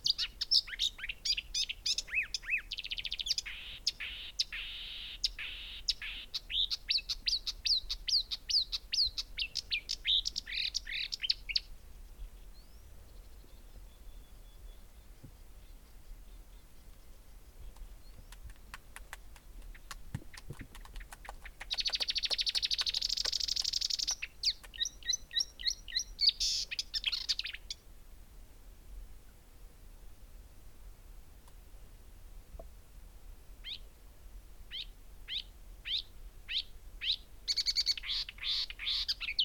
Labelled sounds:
Marsh Warbler (Acrocephalus palustris)
- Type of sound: song